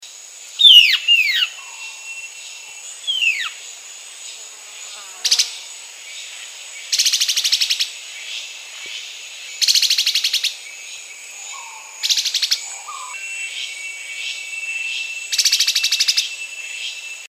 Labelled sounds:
Spot-winged Antbird (Myrmelastes leucostigma)
- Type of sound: call
- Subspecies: leucostigma
- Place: Guyana Trail, Bolívar, Venezuela
- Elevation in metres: 170
- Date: 2009-03-25